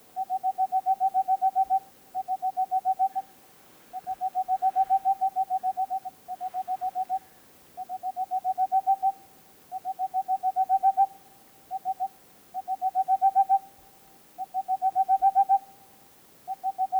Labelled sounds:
Boreal Owl (Aegolius funereus)